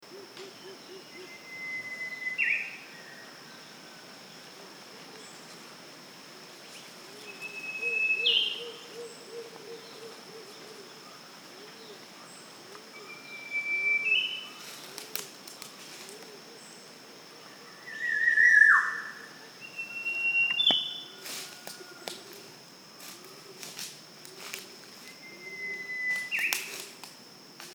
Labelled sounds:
Tanimbar Bush Warbler (Horornis carolinae)
- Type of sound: song
- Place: Tanimbar Islands: Site 1 Yamdena, Maluku, Indonesia
- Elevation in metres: 40
- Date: 2012-08-19 09:10